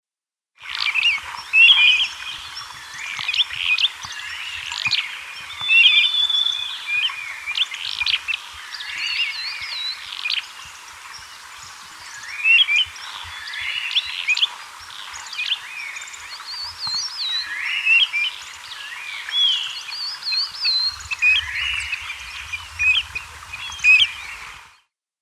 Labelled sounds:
Brown Bullfinch (Pyrrhula nipalensis)
- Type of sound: call, song
- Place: Road between Trongsa and Yotongla, Bhutan
- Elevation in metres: 3000
- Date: 1994-05-04 09:00
- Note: Strong low-end filter because of wind